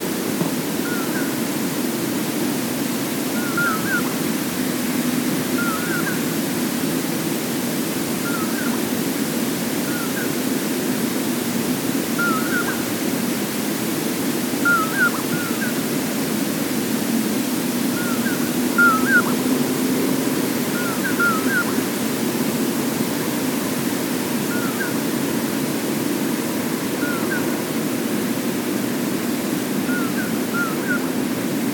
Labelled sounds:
Common Poorwill (Phalaenoptilus nuttallii)
- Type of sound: song
- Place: Angeles Crest Highway mile 40.4, San Gabriel Mountains, Los Angeles County, California, United States
- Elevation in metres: 1400
- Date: 2020-03-06 20:58
- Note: Multiple common poorwill "poor-will, poorwill" calls recorded on an area of montane chapparal on a night with a waxing gibbous Moon, temperature about 9 deg C, and light winds. There were at least three poorwills vocalizing in the area. Equipment: Sony PCM-M10, Sennheiser ME62, and a Telinga 22 inch parabola hand-held. Edits: trimmed and normalized to -3 dB